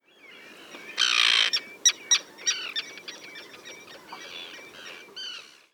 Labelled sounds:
Common Tern (Sterna hirundo)
- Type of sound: alarm call, call, flight call
- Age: adult
- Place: Skjelsviksjøen, Bindal Municipality, Nordland, Norway
- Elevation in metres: 0
- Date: 2021-06-03 19:00